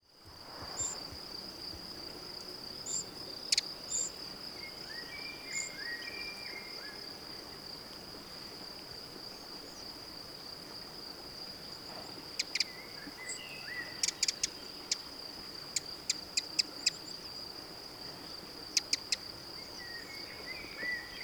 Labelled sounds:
Eurasian Wren (Troglodytes troglodytes)
- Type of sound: alarm call, begging call
- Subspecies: troglodytes
- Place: Termes, Lozère, Languedoc-Roussillon Midi-Pyrénées, France
- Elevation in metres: 1100
- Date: 2016-06-26 17:45
- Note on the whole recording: An adult with youngs